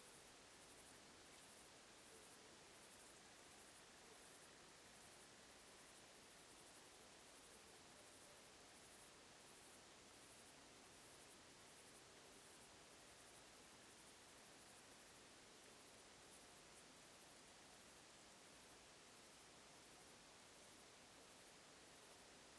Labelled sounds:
European Nightjar (Caprimulgus europaeus)